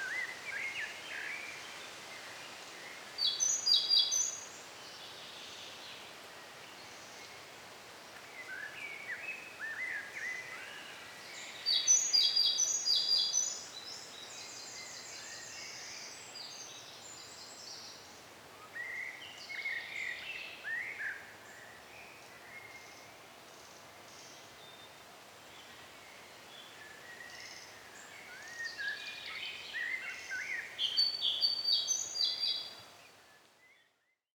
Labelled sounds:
Great Tit (Parus major)
- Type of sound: song